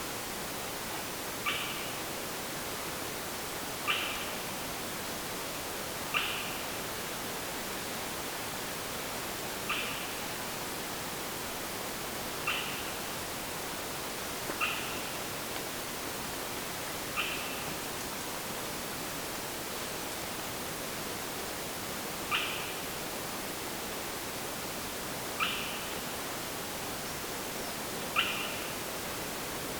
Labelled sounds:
African Goshawk (Accipiter tachiro)
- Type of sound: call
- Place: Nyamigado camp (and day trips from here), Mafwemiro forest, Mpwapwa, Dodoma Region, Tanzania
- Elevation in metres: 1996
- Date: 2019-06-16 06:11